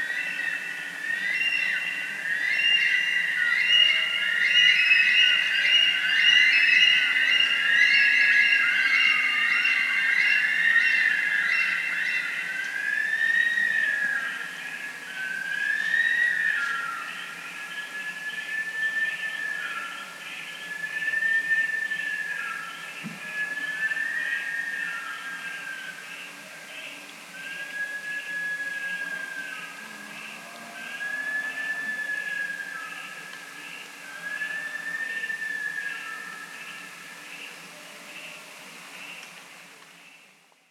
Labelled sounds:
Bush Stone-curlew (Burhinus grallarius)
- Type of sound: song